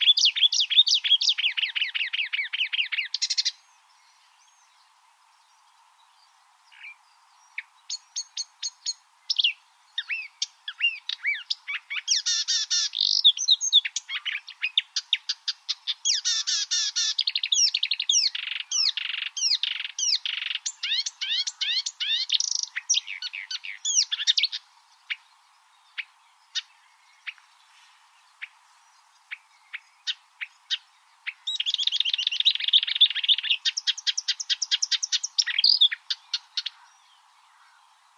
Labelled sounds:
Marsh Warbler (Acrocephalus palustris)
- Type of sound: song